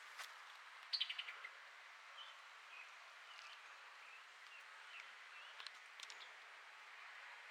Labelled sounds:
Summer Tanager (Piranga rubra)
- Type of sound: call, subsong
- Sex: male
- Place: Colosó, Sucre, Colombia
- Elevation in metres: 140
- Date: 2017-02-25 08:30
- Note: Recording filtered. Habitat riparian strip of forest along Arroyo de Coloso at Ecoparque Ecoloso. First spring male (calico)